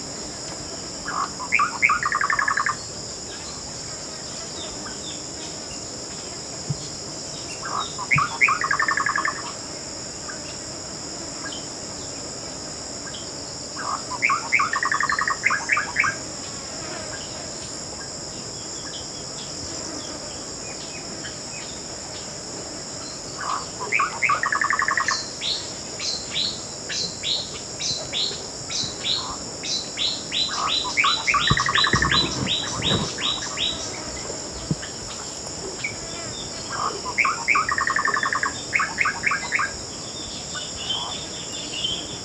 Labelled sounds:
Greater Swamp Warbler (Acrocephalus rufescens)
- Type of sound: song
- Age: adult
- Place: West Kolwa (near Kisumu), Kisumu Central, Kisumu County, Kenya
- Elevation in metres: 1100
- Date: 2023-06-07 07:00